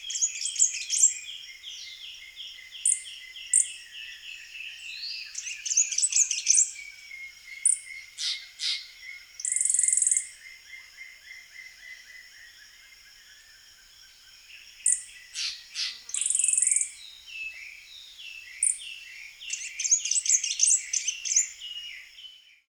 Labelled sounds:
Chestnut-backed Sparrow-Weaver (Plocepasser rufoscapulatus)